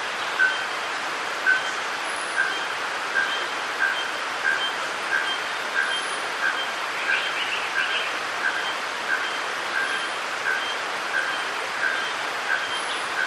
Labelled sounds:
Bare-throated Bellbird (Procnias nudicollis)